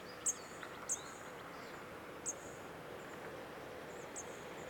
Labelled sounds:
Hawfinch (Coccothraustes coccothraustes)
- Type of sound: flight call
- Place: Gmina Rydzyna (near Rydzyna), Powiat leszczyński, Wielkopolskie, Poland
- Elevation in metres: 90
- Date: 2022-08-09 06:25